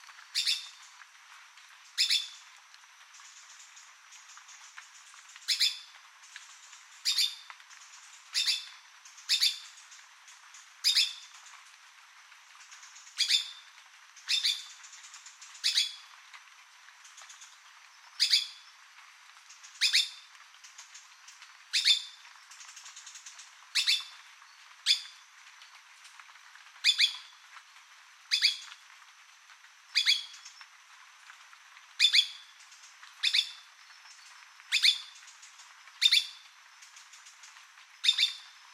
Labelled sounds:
Zeledon's Antbird (Percnostola zeledoni)
- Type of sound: call
- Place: El Oro: upper Buenaventura reserve, Ecuador
- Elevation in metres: 900
- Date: 2015-07-07 09:30